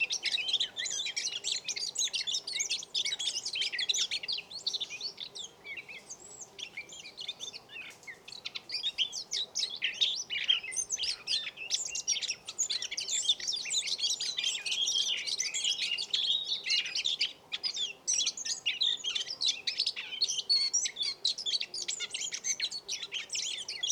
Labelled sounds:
Eurasian Blackcap (Sylvia atricapilla)
- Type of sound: subsong